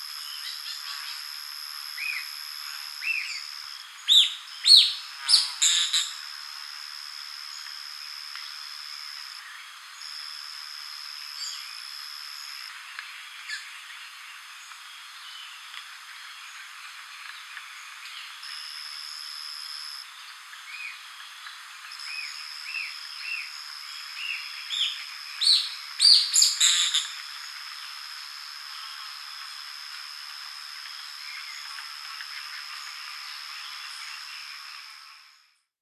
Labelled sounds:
Golden-headed Manakin (Ceratopipra erythrocephala)
- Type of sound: song